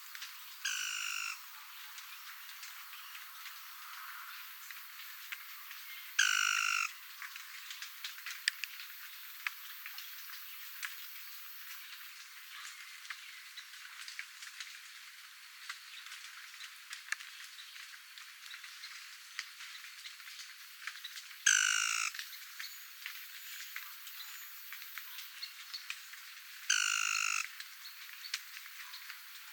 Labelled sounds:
Northern Bentbill (Oncostoma cinereigulare)
- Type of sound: song